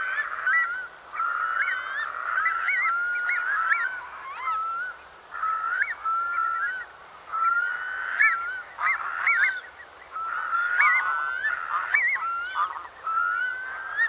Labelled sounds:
Eurasian Curlew (Numenius arquata)
- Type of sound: call